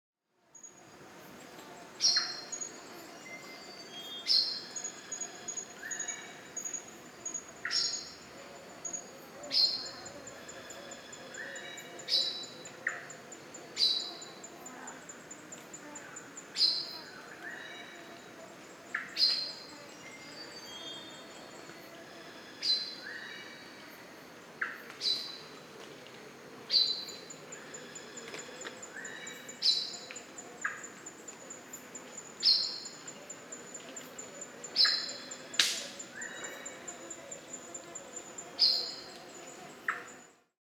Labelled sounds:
Yellow-bellied Longbill (Toxorhamphus novaeguineae)
- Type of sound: call
- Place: near Marandan Weser, Batanta, Indonesia
- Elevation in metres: 30
- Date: 2019-08-26 08:00